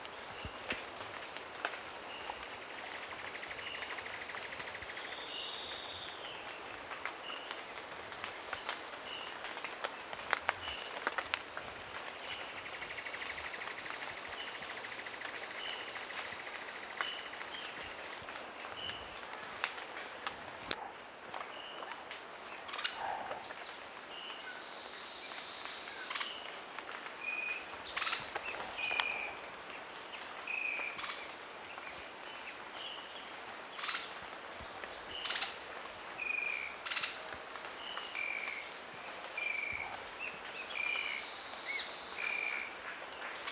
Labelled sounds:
Alagoas Foliage-gleaner (Philydor novaesi)